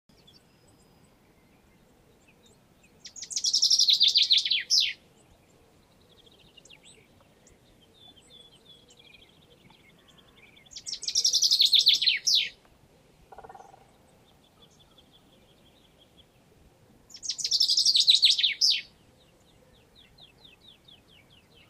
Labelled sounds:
Common Chaffinch (Fringilla coelebs)
- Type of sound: song
- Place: Oder-Spree (near Spreenhagen), Brandenburg, Germany
- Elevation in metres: 40
- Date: 2019-03-24 06:14